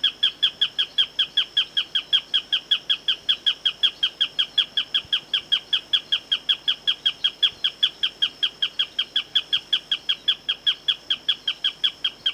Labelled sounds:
Madagascar Flufftail (Sarothrura insularis)
- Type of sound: song